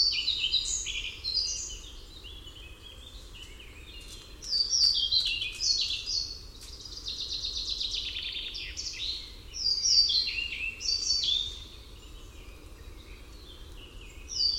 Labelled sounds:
European Pied Flycatcher (Ficedula hypoleuca)
- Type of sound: song